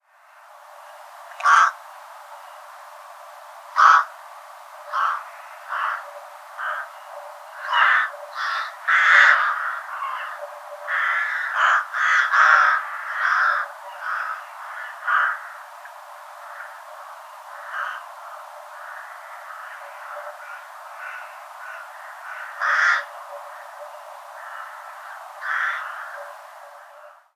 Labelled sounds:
Rook (Corvus frugilegus)
- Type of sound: call
- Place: Germany Ruesdorf-Sued, Heide, Dithmarschen, Schleswig-Holstein, Germany
- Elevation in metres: 0
- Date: 2013-02-16 17:08